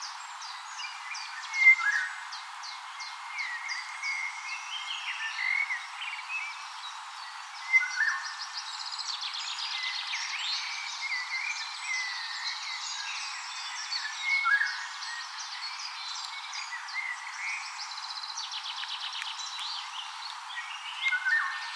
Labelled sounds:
Eurasian Golden Oriole (Oriolus oriolus)
- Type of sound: song
- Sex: male
- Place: Culemborg, Culemborg, Gelderland, Netherlands
- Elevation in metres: 10
- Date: 2020-05-29 11:19